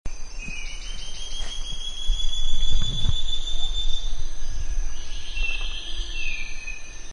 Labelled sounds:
Ocellated Antbird (Phaenostictus mcleannani)
- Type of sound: song
- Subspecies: pacificus
- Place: Rio Canandé Reserve, Esmeraldas, Ecuador
- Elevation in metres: 350
- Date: 2008-02-06 07:30